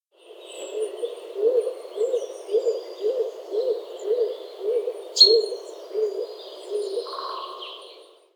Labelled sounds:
Stock Dove (Columba oenas)
- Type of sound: song
- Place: Riesewohld, Dithmarschen, Schleswig-Holstein, Germany
- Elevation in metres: 25
- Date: 2011-04-04